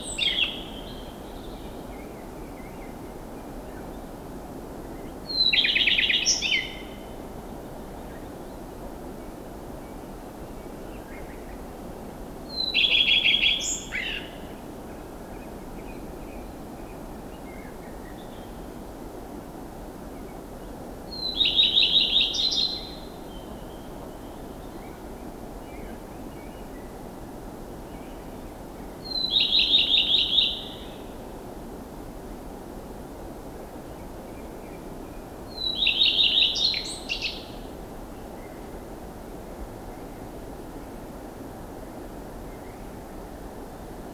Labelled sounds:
Common Redstart (Phoenicurus phoenicurus)
- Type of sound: song